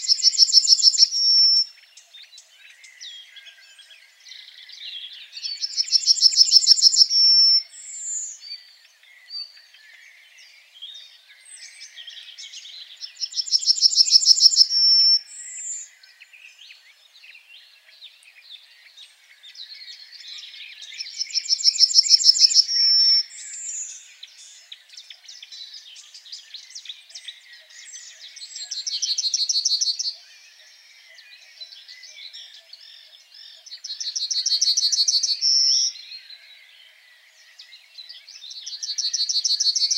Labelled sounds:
Yellowhammer (Emberiza citrinella)
- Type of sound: song